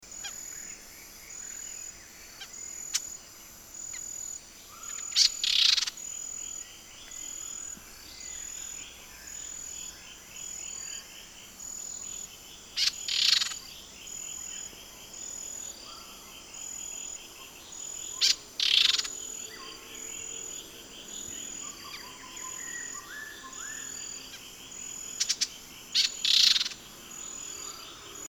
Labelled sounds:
Pin-striped Tit-Babbler (Mixornis gularis)
- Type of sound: call
- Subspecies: gularis
- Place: Pahang; Deerland, Malaysia
- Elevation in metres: 35
- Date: 2009-11-13 16:00
- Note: Typical contact calls made during feeding.Probably at least two birds making the various calls on this cut. Roadside scrub near the forest